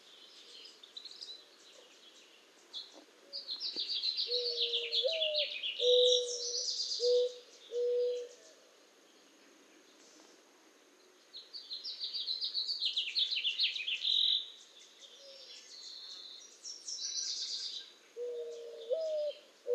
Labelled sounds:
Mourning Dove (Zenaida macroura)
- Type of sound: song